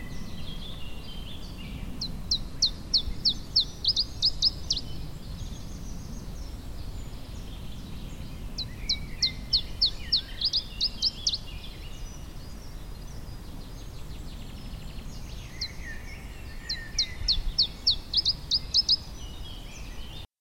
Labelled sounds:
Iberian Chiffchaff (Phylloscopus ibericus)
- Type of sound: song